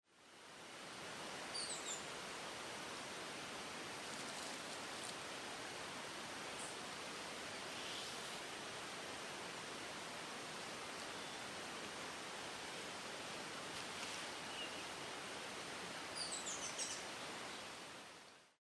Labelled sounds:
Amazilia Hummingbird (Amazilis amazilia)
- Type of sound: song
- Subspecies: dumerilii
- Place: La Victoria (near Simoras), Macara, Loja, Ecuador
- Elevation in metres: 550
- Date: 2021-10-22 07:00